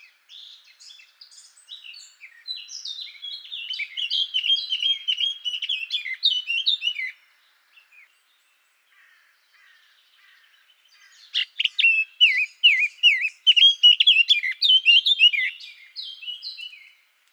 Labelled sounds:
Eurasian Blackcap (Sylvia atricapilla)